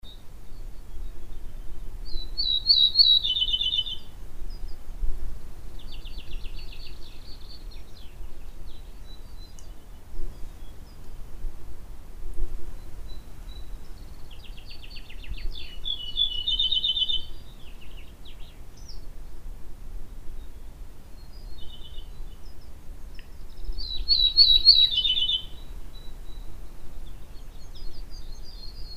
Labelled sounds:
Ortolan Bunting (Emberiza hortulana)
- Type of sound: song
- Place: Havelland (near Havelaue), Brandenburg, Germany
- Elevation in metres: 20
- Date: 2013-05-04 12:00